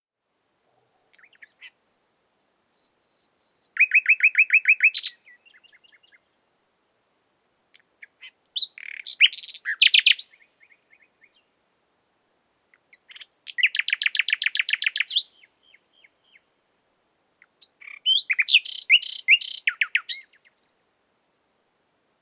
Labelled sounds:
Common Nightingale (Luscinia megarhynchos)
- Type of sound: song
- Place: Börde (near Calvörde), Sachsen-Anhalt, Germany
- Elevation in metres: 80
- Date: 2011-05-15 23:30